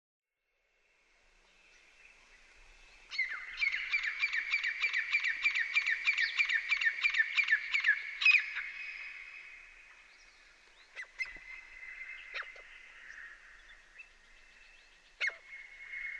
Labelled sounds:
Grey Francolin (Ortygornis pondicerianus)
- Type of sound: song
- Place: Birkat Al Mouz, Ad Dakhiliyah ‍Governorate, Oman
- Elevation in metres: 700
- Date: 2023-01-31 06:30